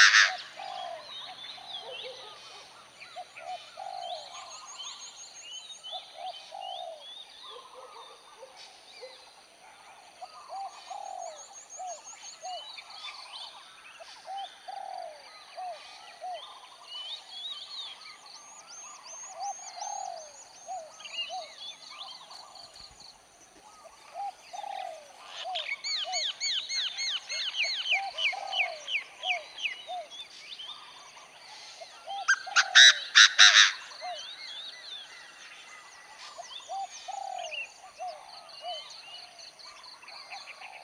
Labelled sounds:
Chinese Francolin (Francolinus pintadeanus)
- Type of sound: song